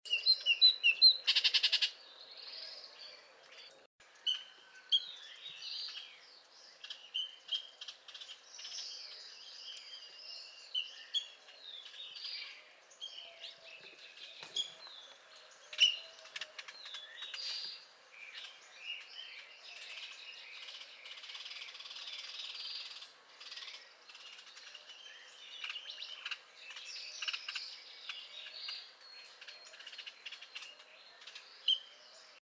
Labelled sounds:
Streak-backed Oriole (Icterus pustulatus)
- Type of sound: call, song
- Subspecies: microstictus
- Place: Arroyo Uvalama, Álamos, Sonora, Mexico
- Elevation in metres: 400
- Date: 2018-05-10 05:48
- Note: day song, then interval shortened at 0:03, then some chert calls